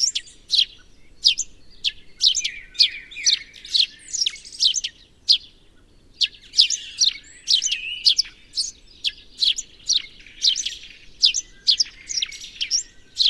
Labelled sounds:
Eurasian Tree Sparrow (Passer montanus)
- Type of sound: call